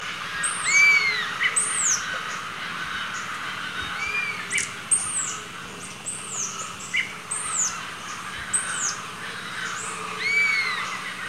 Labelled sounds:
Dusky-capped Flycatcher (Myiarchus tuberculifer)
- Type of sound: call
- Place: Gomez Farias area, Tamaulipas 100 -, Mexico
- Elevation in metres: 1000
- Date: 2000-06-05 08:00